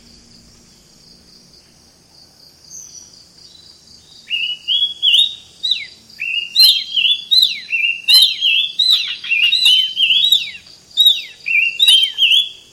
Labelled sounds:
White-chested Babbler (Pellorneum rostratum)
- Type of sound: call, song
- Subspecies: macropterum
- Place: Rainforest Discovery Center, Forest Trail, Sepilok, Sandakan, Sabah, Malaysia
- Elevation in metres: 20
- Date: 2015-01-09 15:30